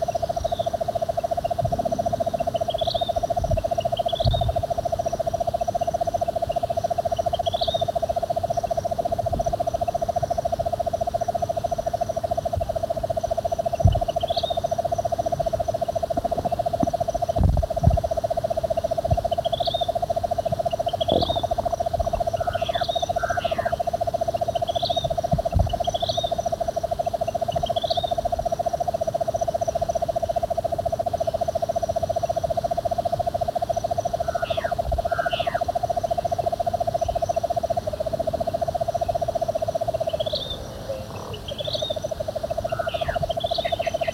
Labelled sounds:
Lesser Nighthawk (Chordeiles acutipennis)
- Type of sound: song